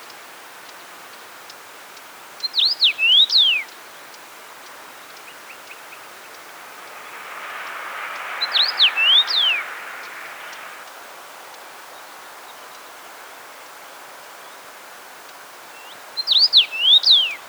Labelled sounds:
Common Rosefinch (Carpodacus erythrinus)